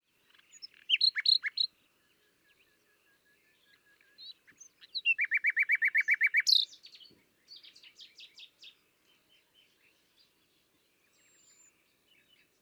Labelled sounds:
Common Nightingale (Luscinia megarhynchos)
- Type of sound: song
- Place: Arrondissement d'Arles (near Arles), Bouches-du-Rhone, Provence-Alpes-Côte d'Azur, France
- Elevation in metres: 0
- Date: 2021-05-20 19:30